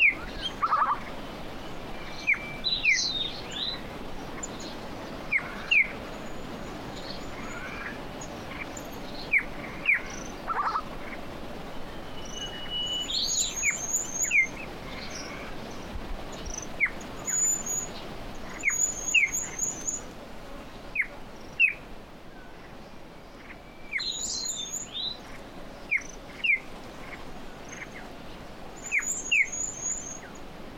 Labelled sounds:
Spot-winged Grosbeak (Mycerobas melanozanthos)
- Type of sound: call